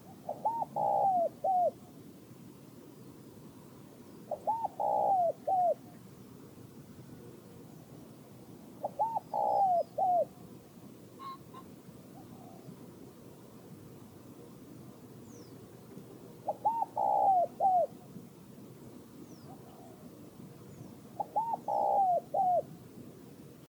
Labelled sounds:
Spotted Dove (Spilopelia chinensis)
- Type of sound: song